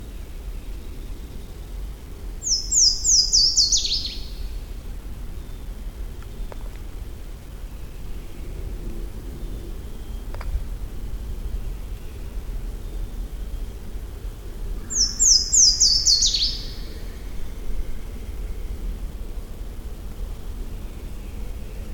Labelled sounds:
Louisiana Waterthrush (Parkesia motacilla)
- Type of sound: song
- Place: United States Michigan, Sharon Hollow, United States
- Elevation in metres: 250
- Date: 2008-04-22